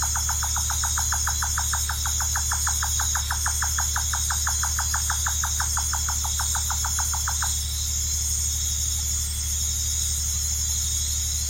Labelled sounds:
Swamp Nightjar (Caprimulgus natalensis)